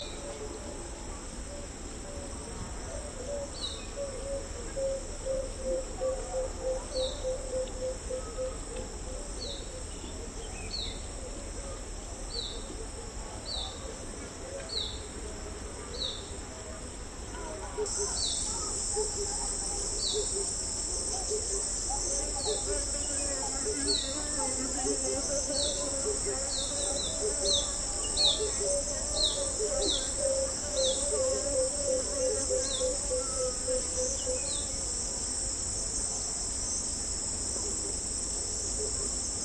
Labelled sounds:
Emerald-spotted Wood Dove (Turtur chalcospilos)
- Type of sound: song
- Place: Pemba Island, North Pemba Region, Tanzania
- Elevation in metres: 50
- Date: 2019-07-28 12:00
- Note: Zoom H5 em-172 in agriculture landscape